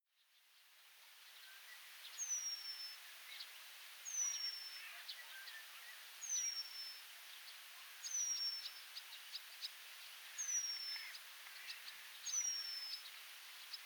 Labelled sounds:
Eurasian Penduline Tit (Remiz pendulinus)
- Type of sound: call
- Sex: male
- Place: Tiszabő, Törökszentmiklós District, Jász-Nagykun-Szolnok, Hungary
- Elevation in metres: 90
- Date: 2021-07-09 5:21